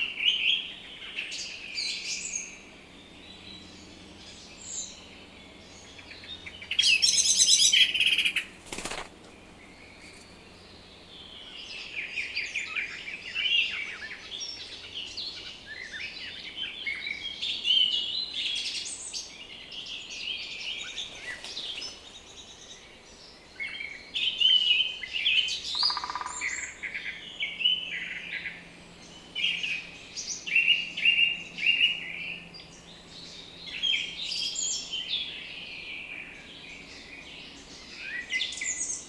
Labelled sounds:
Icterine Warbler (Hippolais icterina)